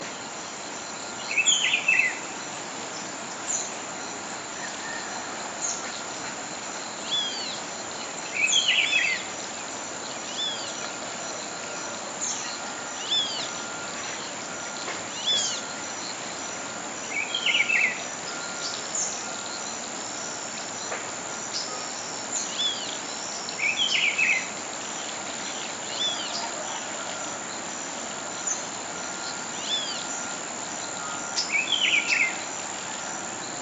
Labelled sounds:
Rufous-browed Peppershrike (Cyclarhis gujanensis)
- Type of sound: song
- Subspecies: parva
- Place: Santa María, Boyacá, Colombia
- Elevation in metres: 750
- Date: 2016-05-16 17:00